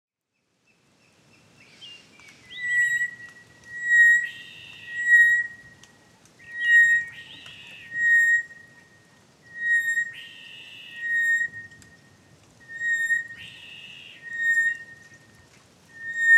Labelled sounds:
Tropical Boubou (Laniarius major)
- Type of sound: song
- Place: Northern Tuli Game Reserve, Botswana
- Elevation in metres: 550
- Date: 2023-09-07 07:00